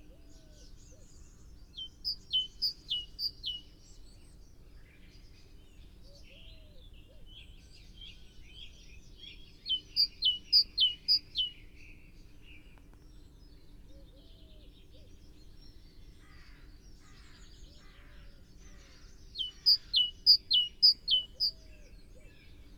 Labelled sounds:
Great Tit (Parus major)
- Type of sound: call